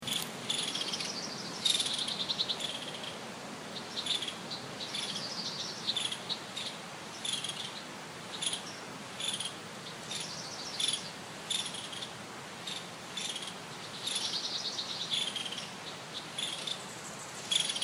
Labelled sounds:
Nuttall's Woodpecker (Dryobates nuttallii)
- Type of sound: alarm call, call, hawk mobbing call
- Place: Moraga, Contra Costa County, California, United States
- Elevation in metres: 140
- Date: 2016-01-25 10:00
- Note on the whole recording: I watch as male a Nuttall's Woodpecker gave hawk mobbing call within 10 feet of a perched adult Red-Shouldered Hawk. The woodpecker was turning toward and away from the hawk repeatedly as it called. Both were on the same branch of a leafless tree, about 15 feet above Moraga Creek. The call was heard as I approached, and continued after I left. Recorded on iPhone. Edited in Audacity slightly to remove as much white noise as possible